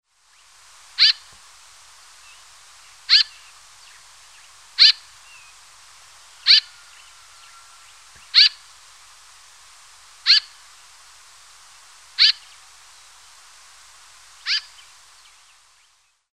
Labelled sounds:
Austral Thrush (Turdus falcklandii)
- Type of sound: call
- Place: PN Lago Puelo, Chubut, Argentina